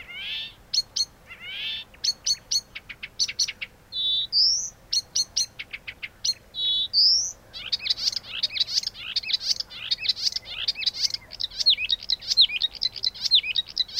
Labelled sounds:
Blyth's Reed Warbler (Acrocephalus dumetorum)
- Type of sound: song